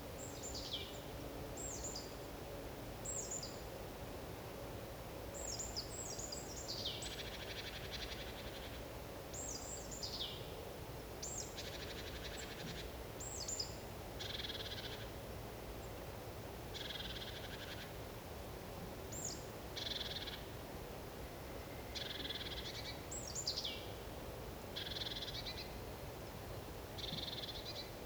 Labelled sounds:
Great Tit (Parus major)
- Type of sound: call